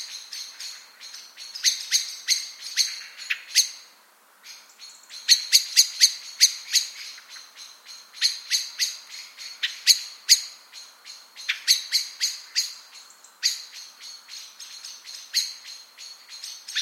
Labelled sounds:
Common Blackbird (Turdus merula)
- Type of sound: call